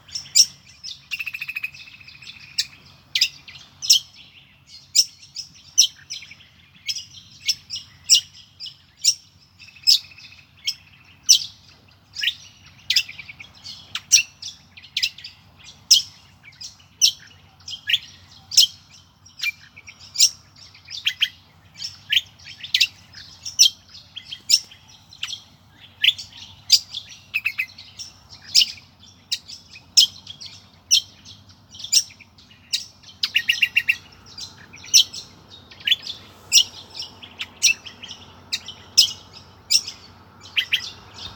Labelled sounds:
Brown Honeyeater (Lichmera indistincta)
- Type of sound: song